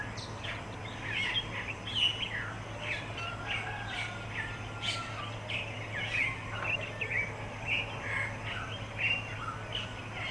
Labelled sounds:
Greater Blue-eared Starling (Lamprotornis chalybaeus)
- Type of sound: song
- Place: University of Maiduguri, Campus, Nigeria
- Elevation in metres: 320
- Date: 2023-05-19 05:30